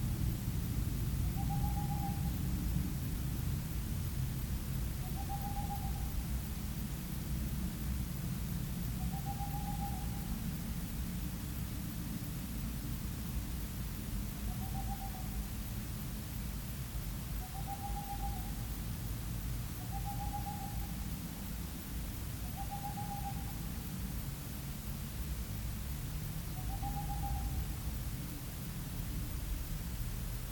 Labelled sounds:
Boreal Owl (Aegolius funereus)